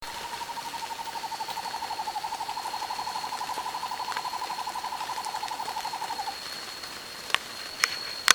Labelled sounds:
Black-capped Screech Owl (Megascops atricapilla)
- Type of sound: song
- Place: Marliéria, Minas Gerais, Brazil
- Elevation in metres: 300
- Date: 2013-10-06 23:20